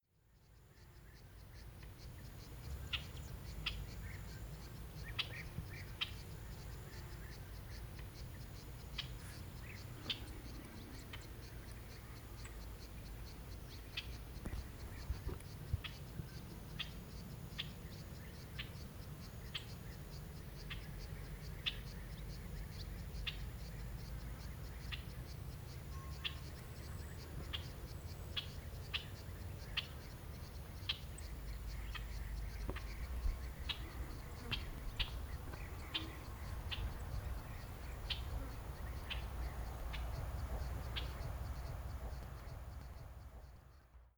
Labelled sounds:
Great Reed Warbler (Acrocephalus arundinaceus)
- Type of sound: call
- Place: Achaia, Western Greece, Peloponnisos Dytiki Ellada ke Ionio, Greece
- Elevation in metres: 0
- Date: 2017-08-06 09:21